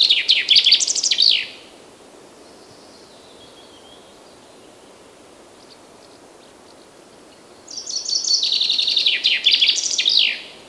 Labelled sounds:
Common Chaffinch (Fringilla coelebs)
- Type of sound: song